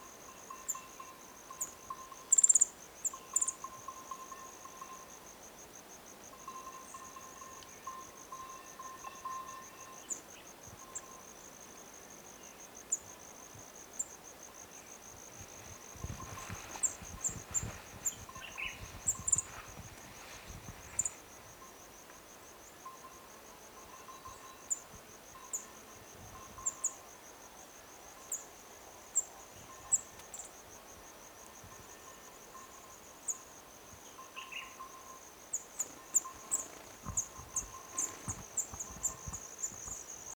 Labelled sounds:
Abyssinian Crimsonwing (Cryptospiza salvadorii)
- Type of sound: call